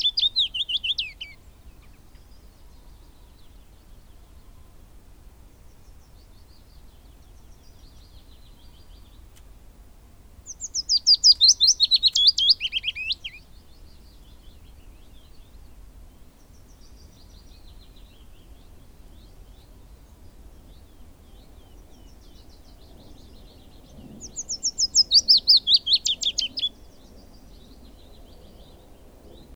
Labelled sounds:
Willow Warbler (Phylloscopus trochilus)
- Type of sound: song